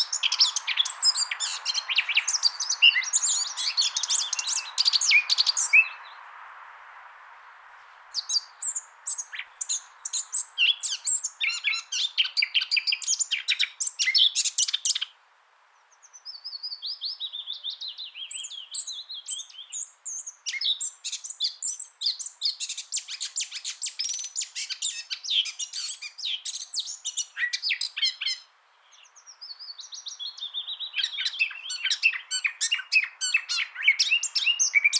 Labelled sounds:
Eurasian Blackcap (Sylvia atricapilla)
- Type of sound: song